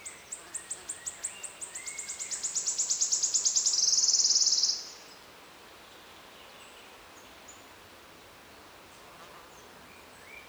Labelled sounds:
Wood Warbler (Phylloscopus sibilatrix)
- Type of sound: song